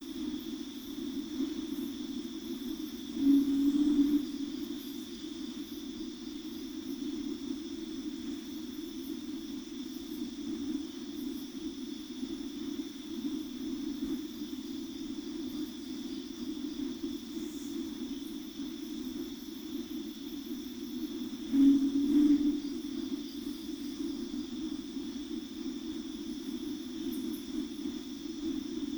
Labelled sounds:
Nocturnal Curassow (Nothocrax urumutum)
- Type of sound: song
- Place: Reserva Natural La Isla Escondida, Colombia
- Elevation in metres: 850
- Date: 2017-03-20 03:00
- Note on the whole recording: Bosque tropical húmedo primario en piedemonte amazónico de la cordillera oriental. Escuchado y grabado desde la cabaña. La noche siguiente se observó en el bosque norte (sendero púrpura). Primary tropical rainforest of amazonic slopes of eastern andean mountains